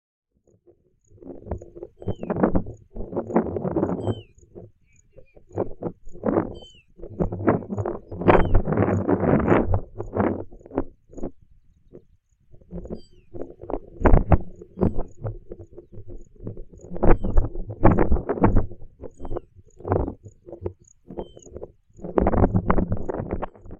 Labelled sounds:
Yellow-wattled Lapwing (Vanellus malabaricus)
- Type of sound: call
- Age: adult
- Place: Kanad, Bhavnagar, Gujarat, India
- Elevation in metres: 90
- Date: 2021-07-04 18:00